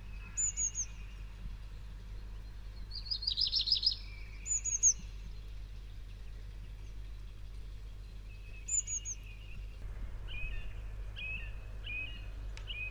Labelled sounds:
Black Redstart (Phoenicurus ochruros)
- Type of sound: song